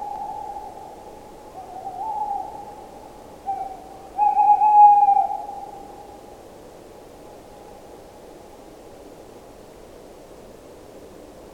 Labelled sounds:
Tawny Owl (Strix aluco)